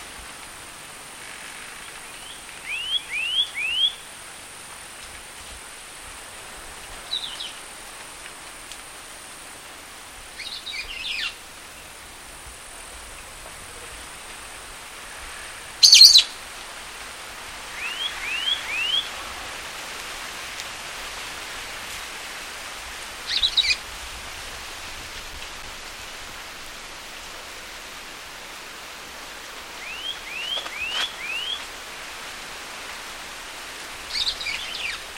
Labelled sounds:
Moluccan Cuckooshrike (Coracina atriceps)
- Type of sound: call